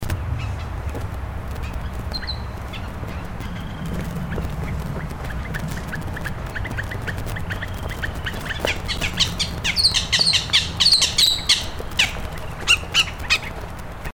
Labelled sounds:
Colombian Mountain Grackle (Macroagelaius subalaris)
- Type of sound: song
- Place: Soata (Reserva de Aves para Amazilia castaneiventris y Macroagelaius), Colombia
- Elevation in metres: 2450
- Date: 2012-07-03 06:09